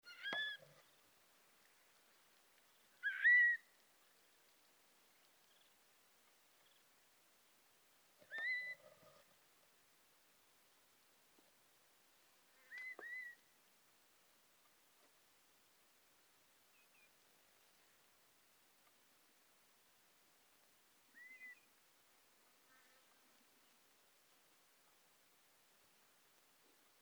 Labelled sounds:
Far Eastern Curlew (Numenius madagascariensis)
- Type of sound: call
- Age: adult
- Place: Chong Ming Dong Tan NR, China
- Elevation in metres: 0
- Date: 2019-06-19 13:55
- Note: 2只,飞行